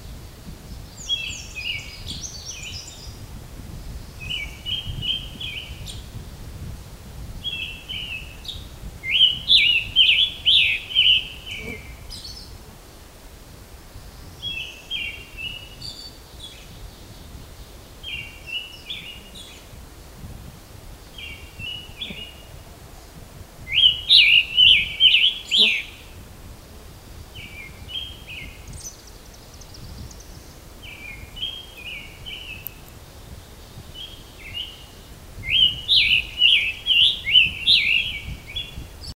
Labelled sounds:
Scarlet Tanager (Piranga olivacea)
- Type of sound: song